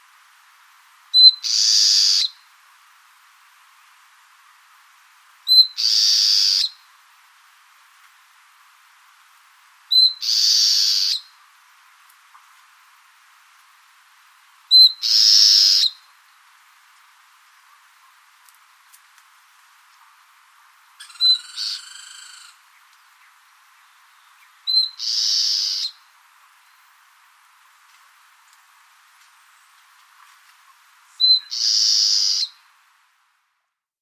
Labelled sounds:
Ochre-rumped Antbird (Drymophila ochropyga)
- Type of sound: song
- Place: Serra dos Órgãos National Park - RJ, Brazil
- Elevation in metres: 1400
- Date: 2015-10-02 14:00